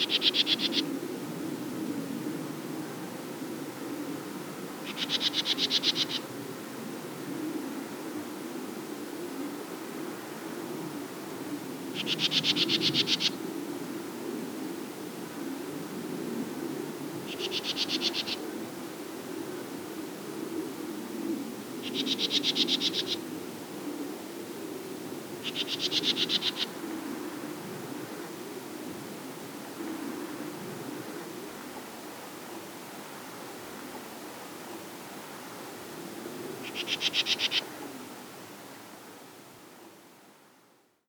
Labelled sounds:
House Wren (Troglodytes aedon)
- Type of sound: call